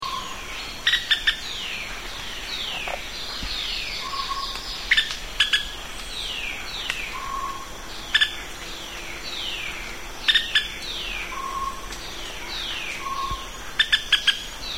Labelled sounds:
Flammulated Bamboo Tyrant (Hemitriccus flammulatus)
- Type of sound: call
- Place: Andrew's Camp, Noel Kempff Mercado NP, Santa Cruz, Bolivia
- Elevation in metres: 200
- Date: 1994-03-06 8:30
- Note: Certainty: 99%. In muddy and open forest